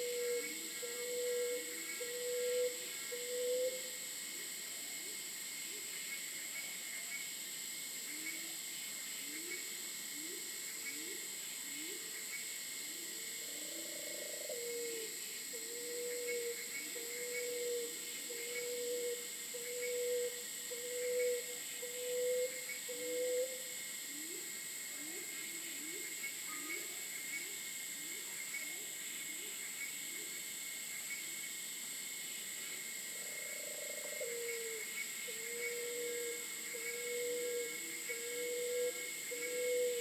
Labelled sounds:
Pacific Emerald Dove (Chalcophaps longirostris)
- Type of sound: song